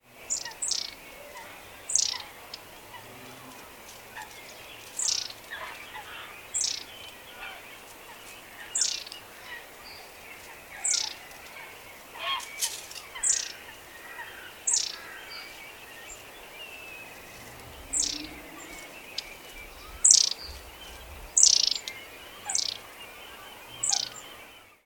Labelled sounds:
Long-tailed Tit (Aegithalos caudatus)
- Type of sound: call
- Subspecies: europaeus
- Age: adult
- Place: Tenero, Locarno, Ticino, Switzerland
- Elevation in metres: 190
- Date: 2021-04-24 19:30
- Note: Behavior: calls near the nest. Modification: slight noise reduction, normalization and high pass filtering with Audacity